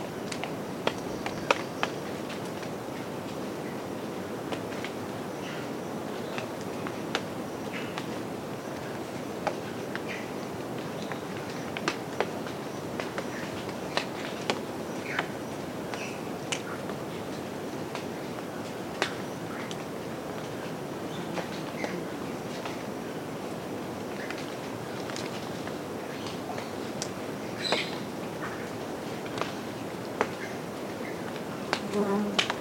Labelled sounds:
Red-bellied Grackle (Hypopyrrhus pyrohypogaster)